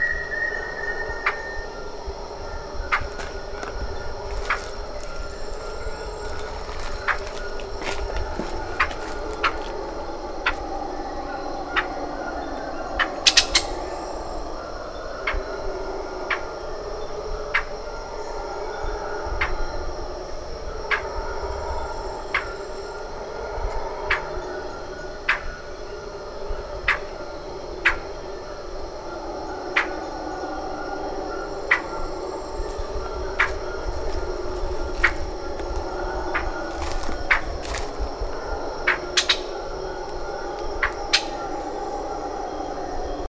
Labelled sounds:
Black-bellied Gnateater (Conopophaga melanogaster)